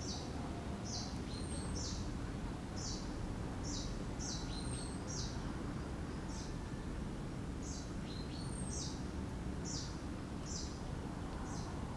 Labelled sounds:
Greenish Warbler (Phylloscopus trochiloides)
- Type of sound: call